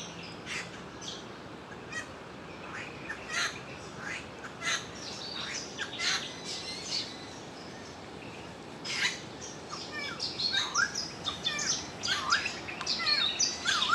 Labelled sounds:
Helmeted Friarbird (Philemon buceroides)
- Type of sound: call